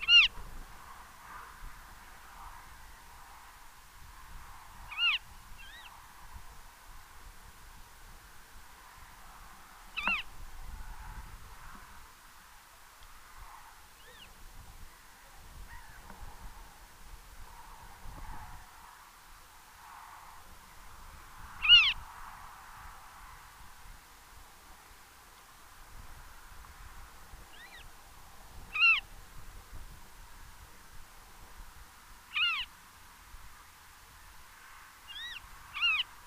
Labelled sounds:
Western Marsh Harrier (Circus aeruginosus)